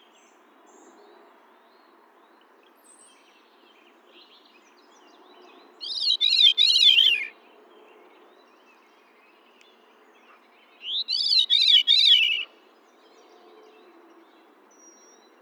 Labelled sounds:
Veery (Catharus fuscescens)